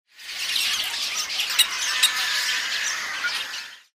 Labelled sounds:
Tricolored Blackbird (Agelaius tricolor)
- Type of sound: flight call
- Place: Jacumba Hot Springs, pond and marsh, San Diego County, California, United States
- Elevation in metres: 850
- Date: 2015-04-17 06:56